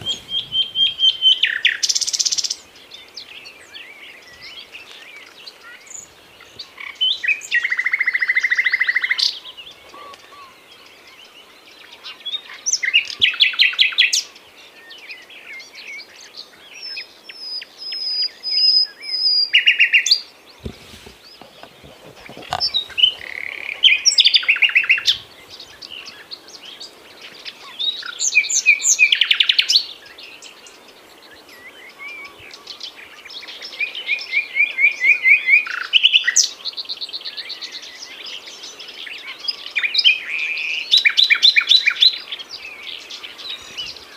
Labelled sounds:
Common Nightingale (Luscinia megarhynchos)
- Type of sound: song